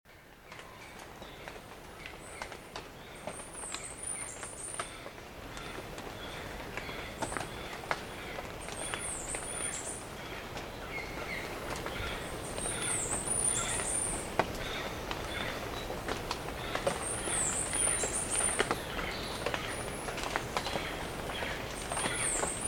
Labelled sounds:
Chestnut-capped Brushfinch (Arremon brunneinucha)
- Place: PNN Cueva de los Guácharos, Colombia
- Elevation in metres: 1810
- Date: 2001-01-11